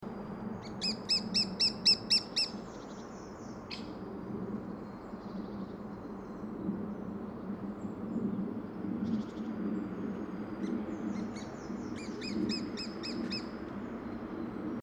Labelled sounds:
Lesser Spotted Woodpecker (Dryobates minor)
- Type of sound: call
- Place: England - site withheld, United Kingdom
- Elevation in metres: 0
- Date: 2019-04-06 09:30